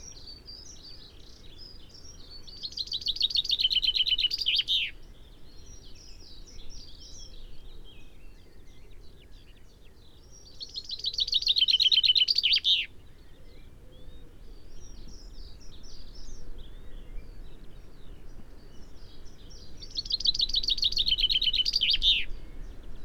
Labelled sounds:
Common Chaffinch (Fringilla coelebs)
- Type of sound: song
- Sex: male
- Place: Ryedale District (near Helperthorpe), North Yorkshire, England, United Kingdom
- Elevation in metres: 80
- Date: 2014-04-26 07:19